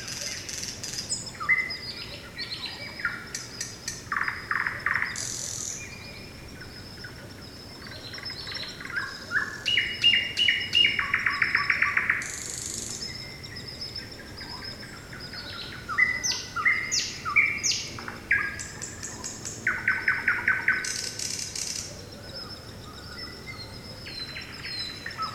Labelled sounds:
Thrush Nightingale (Luscinia luscinia)
- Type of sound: song